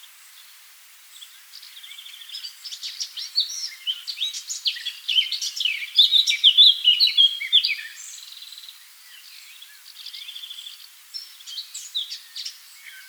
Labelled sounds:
Eurasian Blackcap (Sylvia atricapilla)
- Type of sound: song